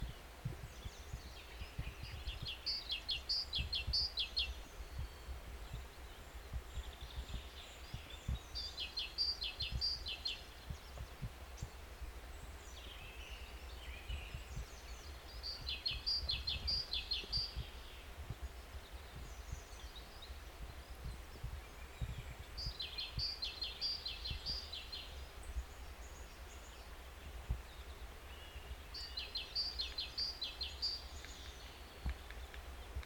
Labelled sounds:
Great Tit (Parus major)
- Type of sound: song
- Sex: male
- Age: adult
- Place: Arrondissement de Quimper (near Scaër), Finistere, Brittany, France
- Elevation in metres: 200
- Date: 2023-03-15 07:30